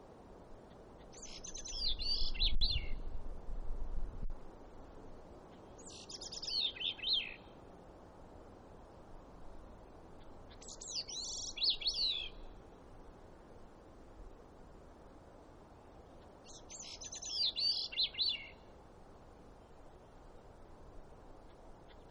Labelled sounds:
Grey-cheeked Thrush (Catharus minimus)